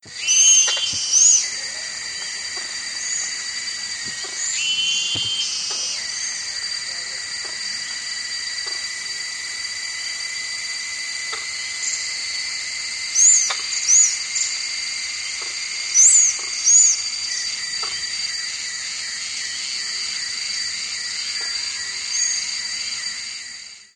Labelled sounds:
Sooty Barbet (Caloramphus hayii)
- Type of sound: song
- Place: Panti Bird Sanctuary, Johor, Malaysia
- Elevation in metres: 30
- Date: 2019-08-10 10:30